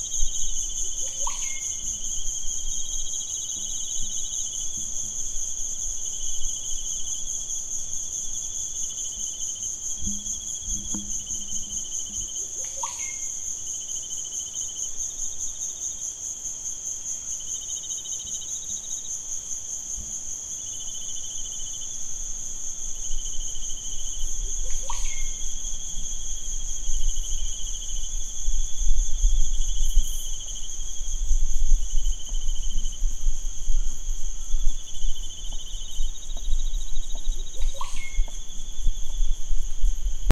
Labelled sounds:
Russet-backed Oropendola (Psarocolius angustifrons)
- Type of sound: song